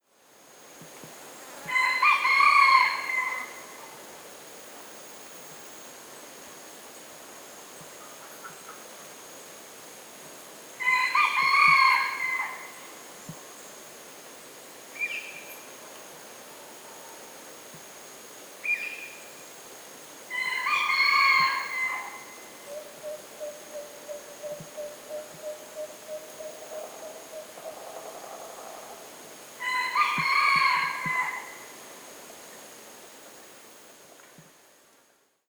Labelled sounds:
Red Junglefowl (Gallus gallus)
- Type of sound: call, song
- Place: Subic Bay Freeport Zone, Bataan, Central Luzon, Philippines
- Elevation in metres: 160
- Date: 2014-02-04 11:00
- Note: Call at 0:08 Zoom H2n (LoCut, 24/96) Audacity (Highpass filter set at 500Hz/6dB ; amplification with peak at -6dB)